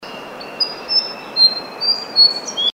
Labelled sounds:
White-throated Fantail (Rhipidura albicollis)
- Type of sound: song
- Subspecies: albicollis
- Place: Tingtibi, Zhemgang, Bhutan
- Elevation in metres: 550
- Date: 2012-11-12 11:30